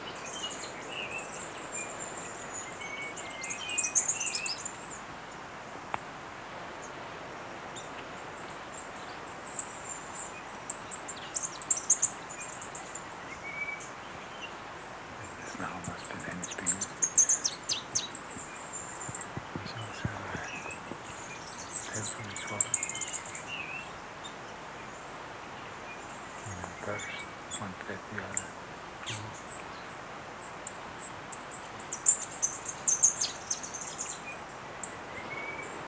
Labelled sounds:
White-browed Hemispingus (Kleinothraupis auricularis)
- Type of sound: call